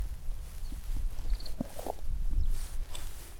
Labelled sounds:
Lapland Longspur (Calcarius lapponicus)
- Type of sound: flight call
- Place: Grenaa, Norddjurs Municipality, Central Denmark Region, Denmark
- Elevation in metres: 0
- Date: 2021-10-30 14:00